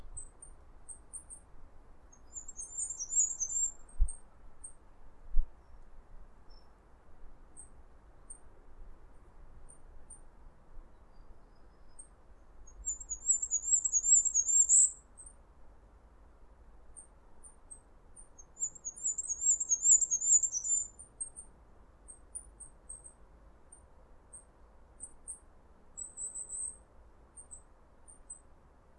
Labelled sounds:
Goldcrest (Regulus regulus)
- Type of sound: call, song
- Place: Geel, Antwerpen, Vlaanderen, Belgium
- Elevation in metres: 20
- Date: 2016-12-26 12:30
- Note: First bird still singing and 2 other birds make some calls